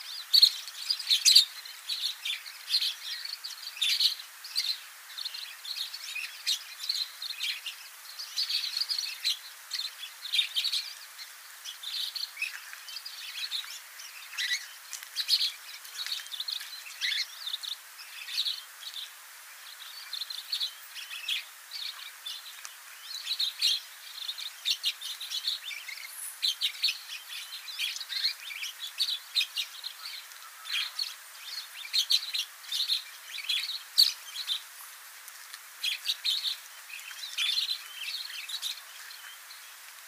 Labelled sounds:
African Crimson-winged Finch (Rhodopechys alienus)
- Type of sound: call